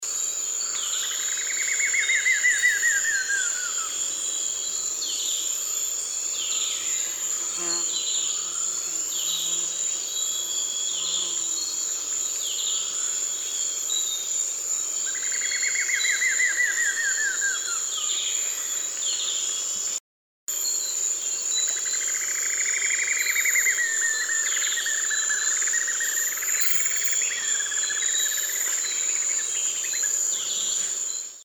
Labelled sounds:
Buff-throated Woodcreeper (Xiphorhynchus guttatus)
- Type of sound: song
- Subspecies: eytoni
- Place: Caxiuanã Scientific Station, Brazil
- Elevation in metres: 12
- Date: 2005-11-07 05:47
- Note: Terra firme forest. Two normal songs and one very long and modulated